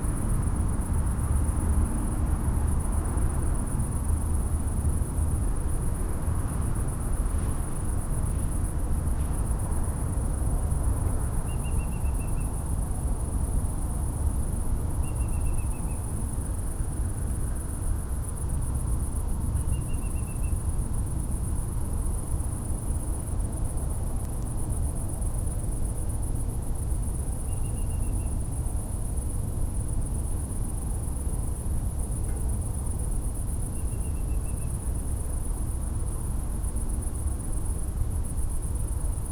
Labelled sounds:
Eurasian Whimbrel (Numenius phaeopus)
- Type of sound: nocturnal flight call